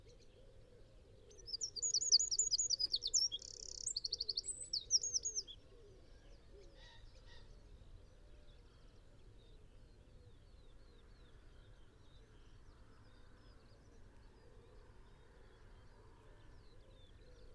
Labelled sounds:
Eurasian Wren (Troglodytes troglodytes)
- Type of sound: song
- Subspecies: troglodytes
- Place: Ryedale District (near Helperthorpe), North Yorkshire, England, United Kingdom
- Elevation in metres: 80
- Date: 2022-03-16 08:06